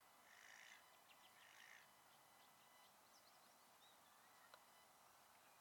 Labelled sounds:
Pacific Black Duck (Anas superciliosa)
- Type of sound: call
- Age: adult
- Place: Herdsman Lake, City of Stirling, Western Australia, Australia
- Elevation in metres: 10
- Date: 2021-05-02 10:00
- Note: High-pass filter run in Audacity to remove background noise. One individual calling as it moved in the water less than four metres from the recordist. Weather warm and sunny, no cloud cover (0%)